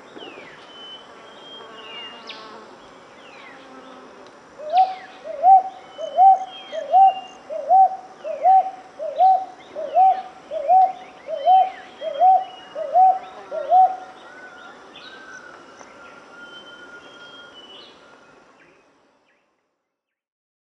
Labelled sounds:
Sultan's Cuckoo-Dove (Macropygia doreya)
- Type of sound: song